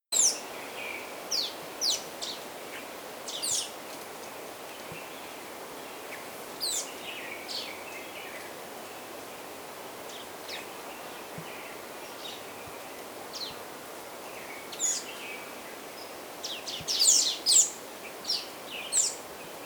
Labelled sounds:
Mauritius Grey White-eye (Zosterops mauritianus)
- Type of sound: call
- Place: Plaines Wilhems, Mauritius
- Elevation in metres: 700
- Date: 2014-11-12 15:30
- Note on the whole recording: Pishing used Zoom H2n (LoCut, 24/96) Audacity (Highpass filter set at 1000Hz/6dB ; amplification with peak at -6dB)